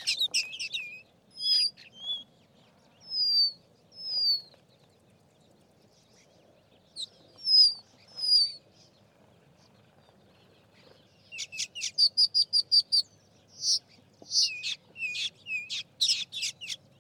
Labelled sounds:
Red-billed Quelea (Quelea quelea)